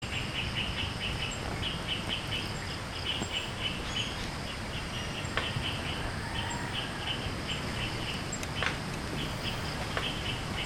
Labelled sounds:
Yellow-vented Bulbul (Pycnonotus goiavier)
- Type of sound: call
- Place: Puerto Galera, Oriental Mindoro, MIMAROPA, Philippines
- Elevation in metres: 340
- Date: 2016-10-19 09:00